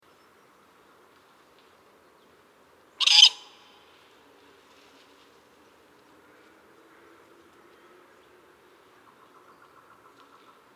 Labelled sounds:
Yellow Wattlebird (Anthochaera paradoxa)
- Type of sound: call
- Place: Latrobe, Latrobe Council, Tasmania, Australia
- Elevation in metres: 10
- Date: 2019-08-13 9:00